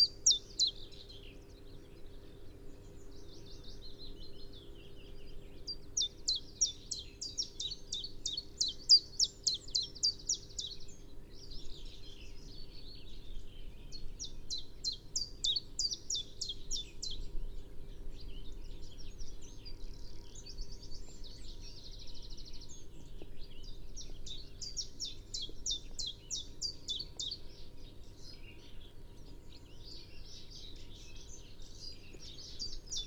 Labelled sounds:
Common Chiffchaff (Phylloscopus collybita)
- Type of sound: song